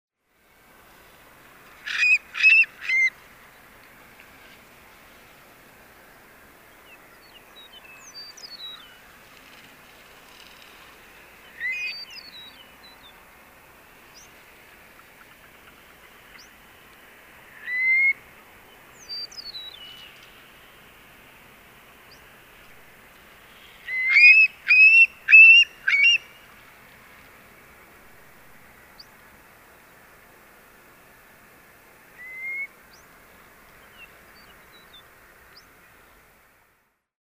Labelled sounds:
Long-billed Curlew (Numenius americanus)
- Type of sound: flight call
- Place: Old Port Isabel Rd, Port Isabel, Cameron County, Texas, United States
- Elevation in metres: 0
- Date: 2017-12-13 09:22
- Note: two in flight, then one in flight